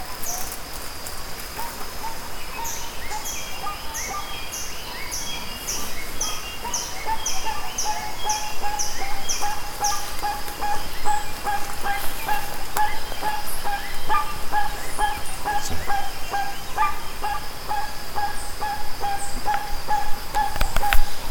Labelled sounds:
Crested Guan (Penelope purpurascens)
- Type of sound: call
- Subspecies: aequatorialis
- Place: El Copal Reserve, Costa Rica
- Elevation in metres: 1000
- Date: 2020-03-12 07:30